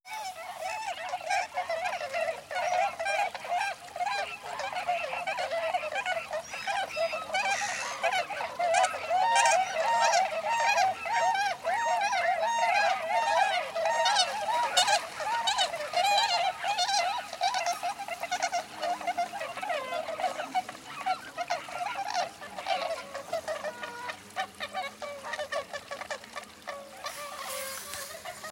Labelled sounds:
Tundra Swan (Cygnus columbianus)
- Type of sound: call
- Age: adult, juvenile
- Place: WWT Slimbridge, Gloucestershire, England, United Kingdom
- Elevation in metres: 10
- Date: 2022-11-20 10:00
- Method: in the hand
- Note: Seen at Slimbridge WWT. 22 individuals seen. Lots of posturing, seemingly family group vocalising angrily at an adult male that was gesturing copulation with probable adult female in the family group of 4. Photos were taken showing one bird with metal and darvid ring. This will be reported